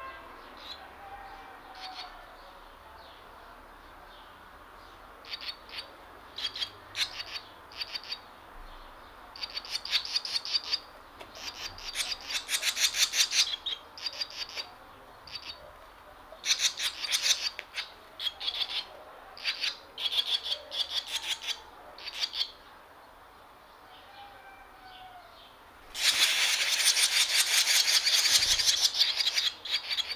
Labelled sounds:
Barn Swallow (Hirundo rustica)
- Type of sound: begging call